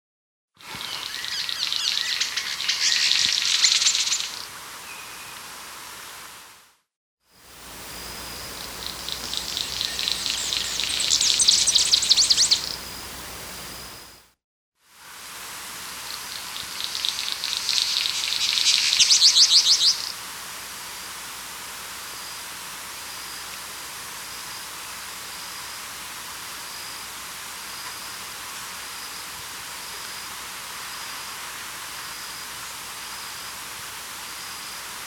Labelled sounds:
King of Saxony Bird-of-paradise (Pteridophora alberti)
- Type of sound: song
- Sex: male
- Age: adult
- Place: Tari Gap, above 'Ambua Lodge', Southern Highlands, Papua New Guinea
- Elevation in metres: 2600
- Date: 1993-10-02 08:20
- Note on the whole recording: Cut 5 is a partial. Cuts 3 and 6 are natural intervals. Slight low-end filters, all cuts amplified by varying amounts. Volume varied depending on which way the bird was facing on his perch